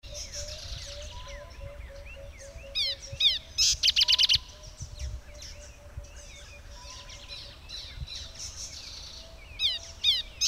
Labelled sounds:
Bubbling Cisticola (Cisticola bulliens)
- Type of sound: song
- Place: Santa Ambuleia, Angola
- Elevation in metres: 130
- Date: 2019-10-31 10:00